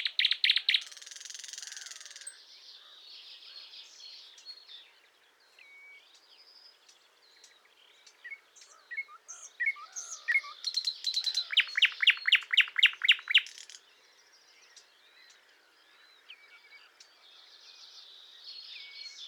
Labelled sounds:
Thrush Nightingale (Luscinia luscinia)